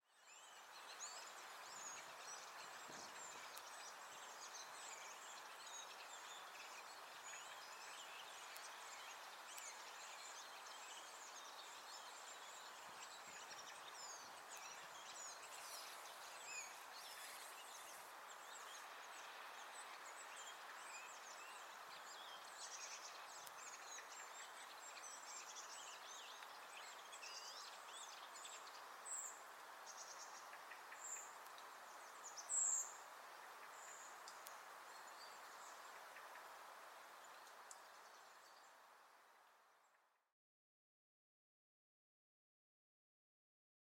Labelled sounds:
Redwing (Turdus iliacus)
- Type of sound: call, flock
- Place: Genneper Parken, Eindhoven, Noord-Brabant, Netherlands
- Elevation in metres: 20
- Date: 2023-02-01 10:58